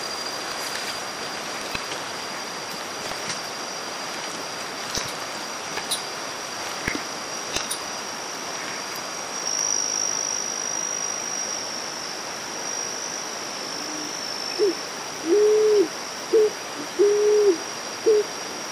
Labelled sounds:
Scaled Pigeon (Patagioenas speciosa)
- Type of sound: song